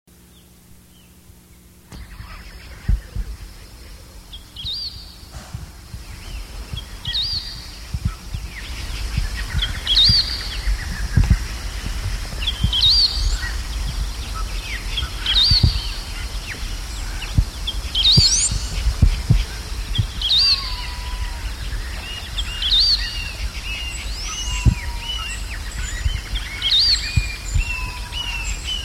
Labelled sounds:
Wedge-tailed Grass Finch (Emberizoides herbicola)
- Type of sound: song
- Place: Hyacinth Valley camp, Piaui, Brazil
- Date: 2001-06-18 6:45
- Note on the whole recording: various songs